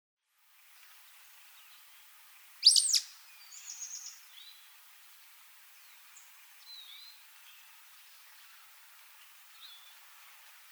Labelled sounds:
Sulphur-bellied Flycatcher (Myiodynastes luteiventris)
- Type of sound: song
- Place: Super Trail, Madera Canyon, Continental, Arizona, United States
- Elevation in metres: 1800
- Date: 2012-08-07 07:55
- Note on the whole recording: a song?